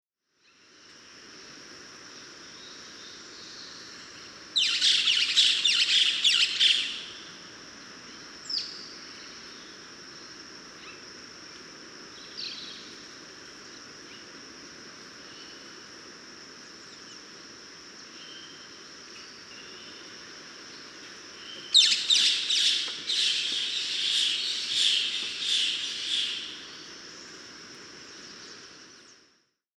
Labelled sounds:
Boat-billed Flycatcher (Megarynchus pitangua)
- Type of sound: call
- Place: La Selva biological station, Heredia, Costa Rica
- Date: 2010-03-13 17:15